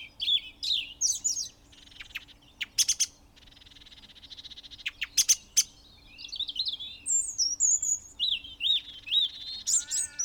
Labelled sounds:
European Robin (Erithacus rubecula)
- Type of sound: song